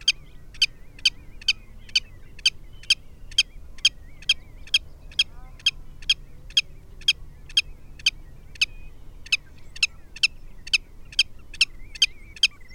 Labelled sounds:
Willet (Tringa semipalmata)